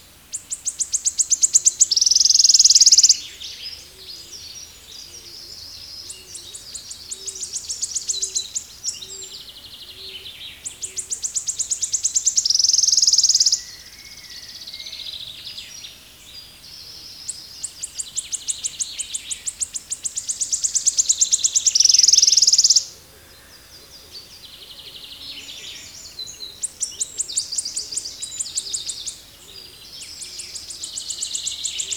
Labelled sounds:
Wood Warbler (Phylloscopus sibilatrix)
- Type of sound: song